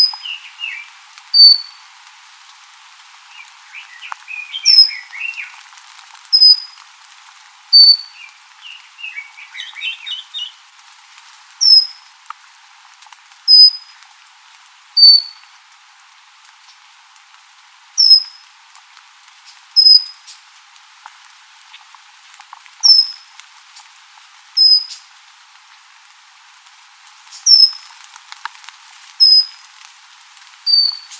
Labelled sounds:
Pygmy Cupwing (Pnoepyga pusilla)
- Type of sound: song